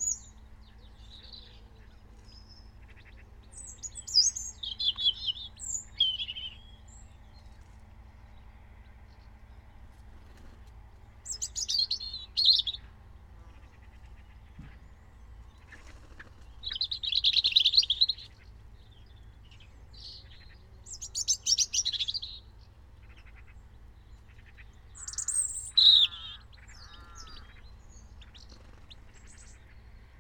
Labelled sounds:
European Robin (Erithacus rubecula)